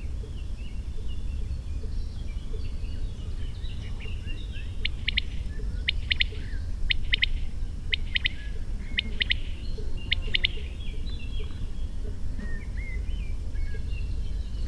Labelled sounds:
Common Quail (Coturnix coturnix)
- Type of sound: song